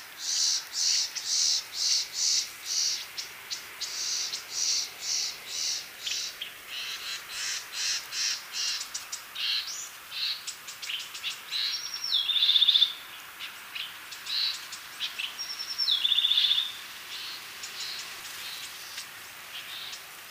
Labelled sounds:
Bewick's Wren (Thryomanes bewickii)